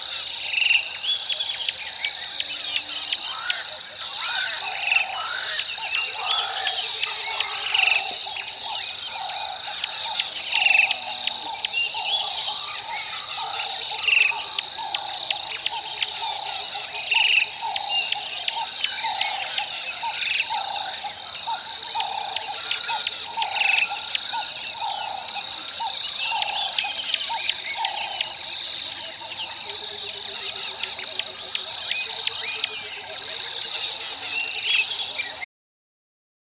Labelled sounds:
Rattling Cisticola (Cisticola chiniana)
- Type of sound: call